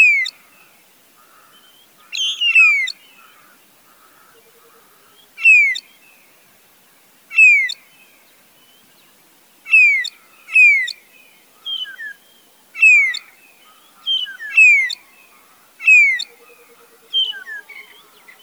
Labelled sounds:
Magpie Shrike (Urolestes melanoleucus)
- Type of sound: song